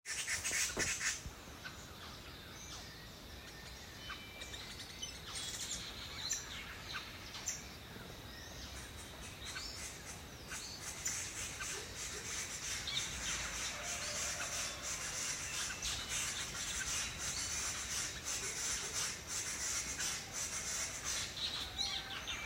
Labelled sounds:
Band-backed Wren (Campylorhynchus zonatus)
- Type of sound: song
- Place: Reserva Natural Privada Chajbaoc, Alta Verapaz, Guatemala
- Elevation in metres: 1300
- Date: 2023-04-08 06:00